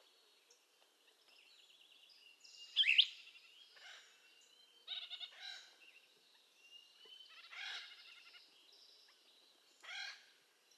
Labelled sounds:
White-breasted Nuthatch (Sitta carolinensis)